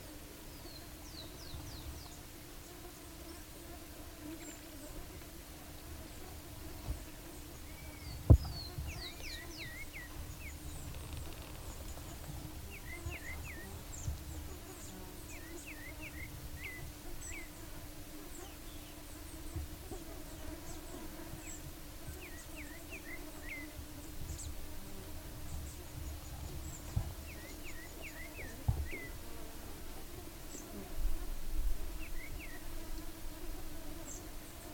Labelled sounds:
Campina Thrush (Turdus arthuri)